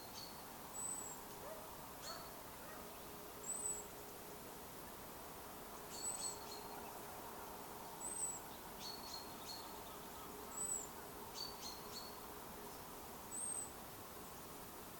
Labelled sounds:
Common Blackbird (Turdus merula)
- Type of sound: subsong
- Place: Gâvres, Morbihan, Bretagne, France
- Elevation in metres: 0
- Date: 2020-10-14 08:30